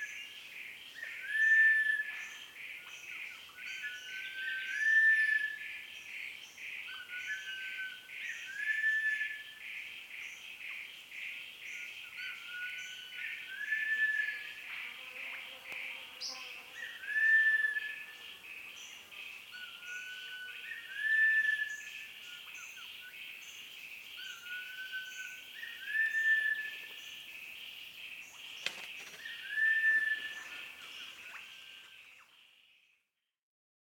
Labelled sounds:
Fan-tailed Cuckoo (Cacomantis flabelliformis)
- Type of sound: call